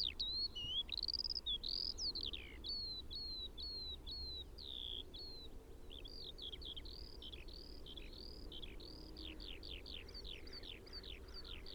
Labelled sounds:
Eurasian Skylark (Alauda arvensis)
- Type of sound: song